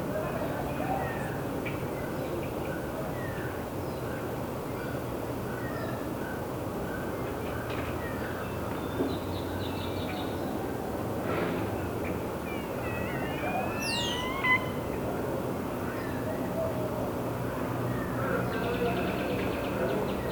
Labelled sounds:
Great-tailed Grackle (Quiscalus mexicanus)